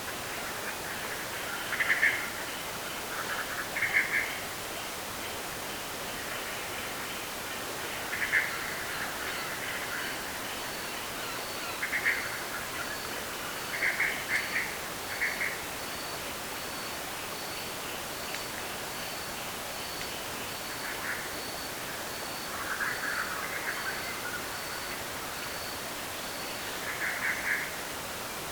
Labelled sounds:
Little Greenbul (Eurillas virens)
- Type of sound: song